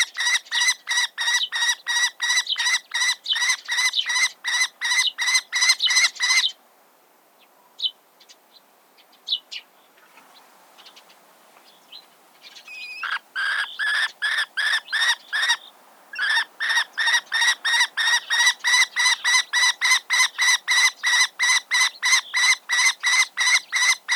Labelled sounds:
Common Kestrel (Falco tinnunculus)